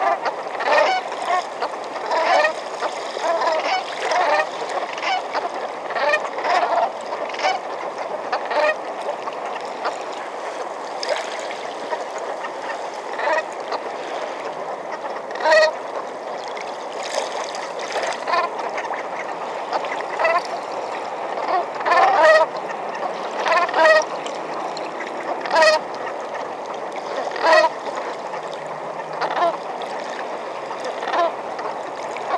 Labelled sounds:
Brant Goose (Branta bernicla)
- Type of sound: call